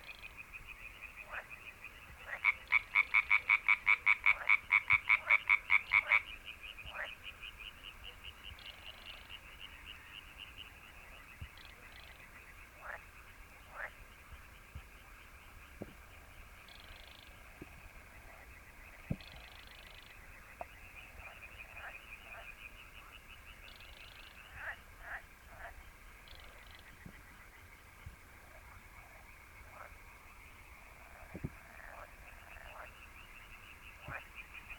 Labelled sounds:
Baillon's Crake (Zapornia pusilla)
- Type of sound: song